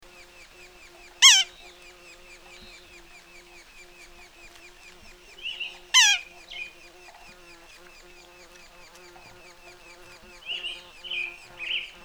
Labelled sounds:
Red-naped Sapsucker (Sphyrapicus nuchalis)
- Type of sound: call
- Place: Fox Creek, Conejos Co., Colorado, United States
- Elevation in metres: 3120
- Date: 2012-06-29 17:30
- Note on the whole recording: calls from an adult male near the nest with young from XC105398